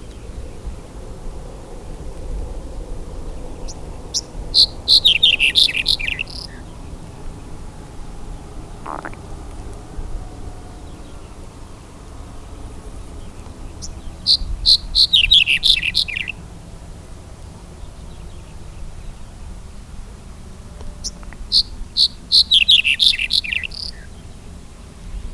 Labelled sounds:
Red-headed Bunting (Emberiza bruniceps)
- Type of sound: song